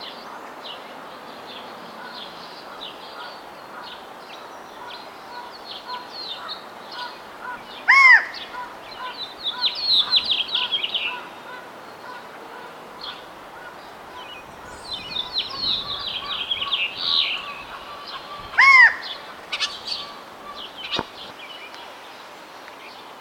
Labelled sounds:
California Quail (Callipepla californica)
- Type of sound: call